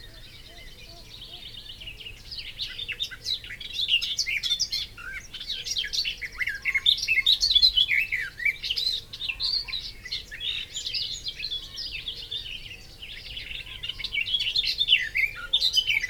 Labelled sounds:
Garden Warbler (Sylvia borin)
- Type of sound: song